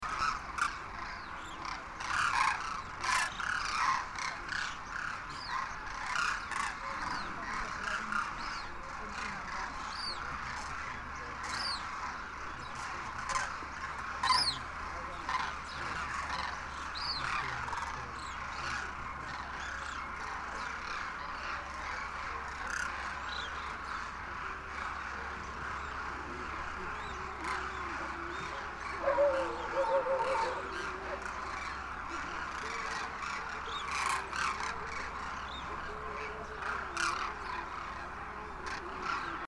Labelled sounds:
Demoiselle Crane (Grus virgo)
- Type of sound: flight call
- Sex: female, male
- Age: juvenile
- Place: Khichan, Jodhpur, Rajasthan, India
- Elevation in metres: 220
- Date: 2013-01-23 07:45
- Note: Higher pitched calls on this track seemed to be given by immature birds that were flying in along with the adults